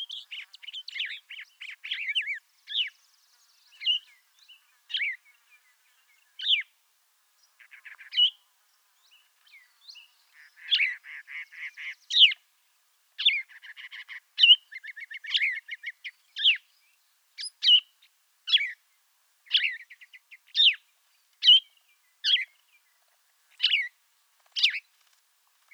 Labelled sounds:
Grey Vireo (Vireo vicinior)
- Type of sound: song